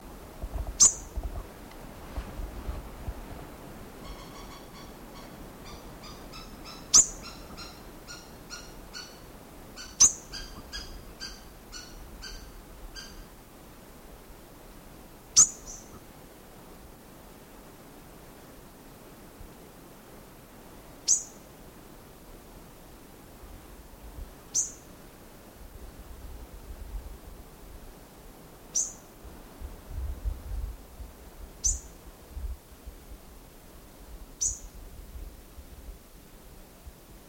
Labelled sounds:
Sulawesi Bush Warbler (Locustella castanea)
- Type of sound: call
- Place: Sulawesi; Lore Lindu NP, above Anaso, Indonesia
- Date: 2000-04-04
- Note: Previously published on AVoCet as AV4865. Certainty: slightly less than 100%. ID determined by: seen shortly afterwards. GPS: GeoHack. alarm